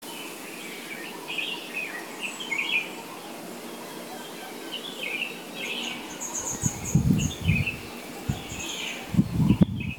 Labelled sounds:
Echo Parakeet (Psittacula eques)
- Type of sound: flight call
- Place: Port Louis, Port Louis, Port Louis, Mauritius
- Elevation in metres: 280
- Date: 2014-01-11 07:00